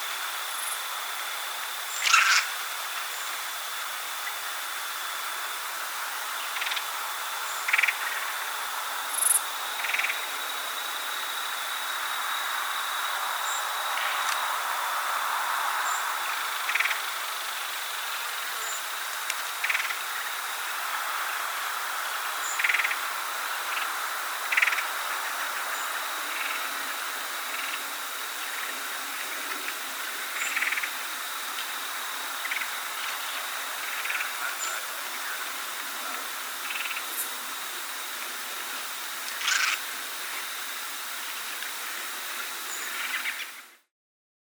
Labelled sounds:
Red-headed Woodpecker (Melanerpes erythrocephalus)
- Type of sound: call